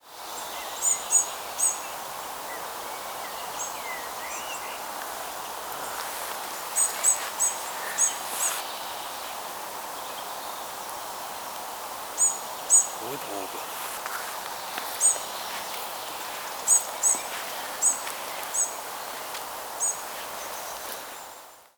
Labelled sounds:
Wood Warbler (Phylloscopus sibilatrix)
- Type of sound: alarm call, call
- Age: juvenile
- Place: Rīga, Rīgas pilsēta, Babīte Municipality, Latvia
- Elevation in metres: 20
- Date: 2017-06-26 09:30
- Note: Calls of a juvenile, very recently fledged